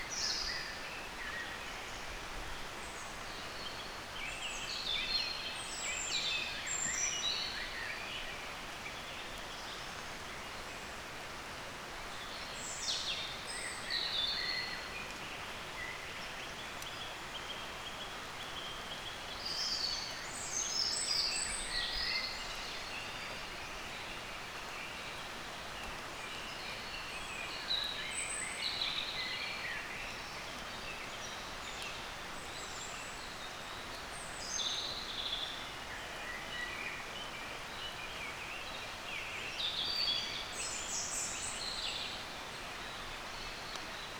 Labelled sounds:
European Robin (Erithacus rubecula)
- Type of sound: song